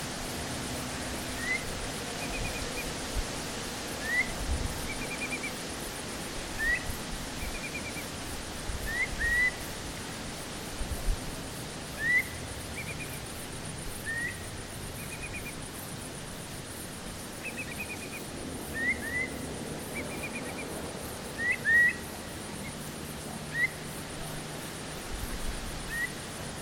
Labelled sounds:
Eurasian Whimbrel (Numenius phaeopus)
- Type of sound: nocturnal flight call
- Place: Mouroux, Seine-et-Marne, Île-de-France, France
- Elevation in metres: 140
- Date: 2021-08-22 22:00